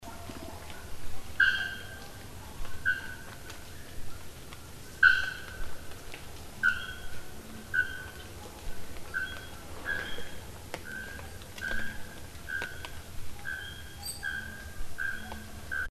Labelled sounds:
Bare-throated Bellbird (Procnias nudicollis)
- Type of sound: song
- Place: Sítio do Cervo, Miracatú-SP, Brazil
- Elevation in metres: 50
- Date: 2008-08-11